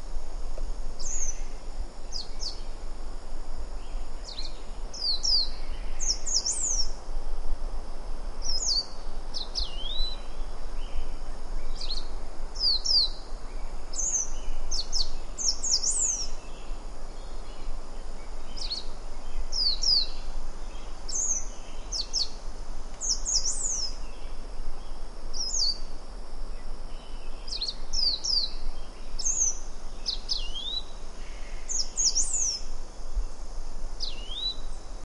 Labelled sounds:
White-naped Brushfinch (Atlapetes albinucha)
- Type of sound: song